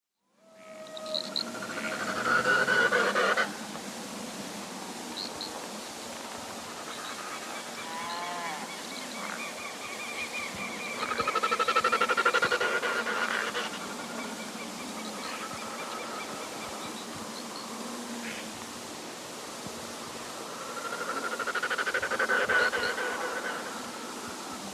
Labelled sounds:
South American Snipe (Gallinago paraguaiae)
- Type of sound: song
- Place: Aparados da Serra, Rio Grande do Sul, Brazil
- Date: 2005-08-04 18:00
- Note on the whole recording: ID certainty 100%. (Archiv. tape 380 side B track 2 seq. B)